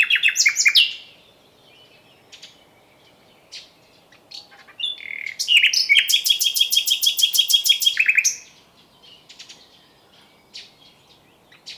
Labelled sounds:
Common Nightingale (Luscinia megarhynchos)
- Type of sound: song